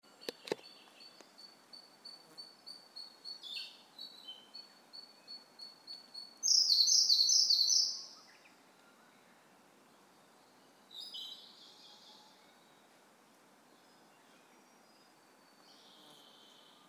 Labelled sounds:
Siberian Blue Robin (Larvivora cyane)
- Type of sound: song
- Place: Towada, Aomori, Japan
- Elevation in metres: 700
- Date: 2014-06-30 09:00
- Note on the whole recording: Possibily a Japanese Robin based on the initial whistle and burst of trill, but I did not come up with any examples similar to my recording